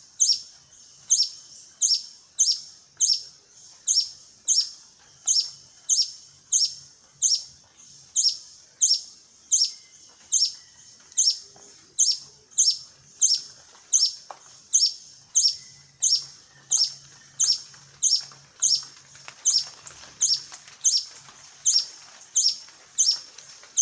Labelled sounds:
Long-billed Hermit (Phaethornis longirostris)
- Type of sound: song